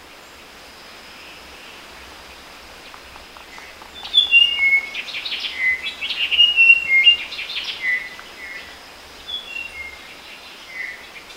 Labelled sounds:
Brown-throated Wattle-eye (Platysteira cyanea)
- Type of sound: song